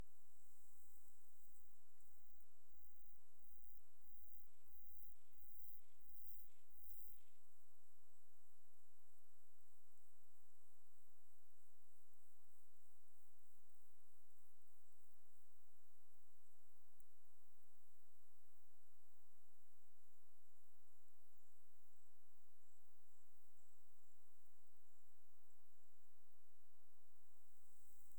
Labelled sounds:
Mottled Grasshopper (Myrmeleotettix maculatus)
- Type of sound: calling song
- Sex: male
- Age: adult
- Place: Otterlo, De zanding, Netherlands
- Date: 2018-09-14 12:51